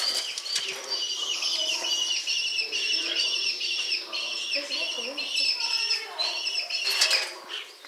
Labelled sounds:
Lesser Kestrel (Falco naumanni)
- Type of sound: begging call, call
- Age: juvenile
- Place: Saint-Pons-de-Mauchiens, Hérault, Occitanie, France
- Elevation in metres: 90
- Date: 2017-07-02 09:00